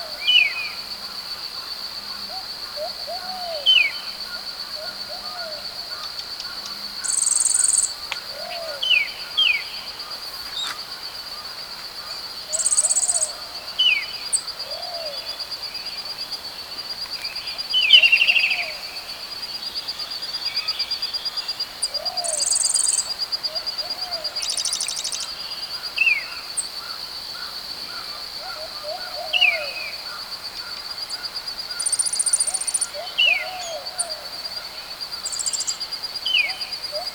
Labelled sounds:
Yellow-faced Grassquit (Tiaris olivaceus)
- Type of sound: song